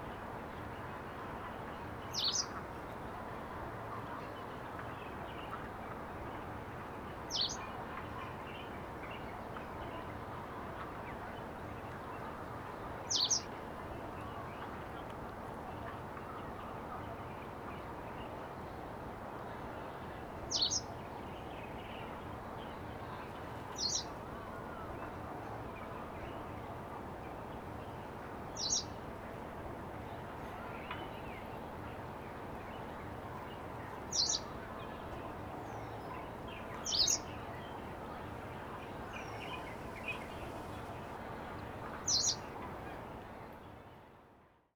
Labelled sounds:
White Wagtail (Motacilla alba)
- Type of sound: call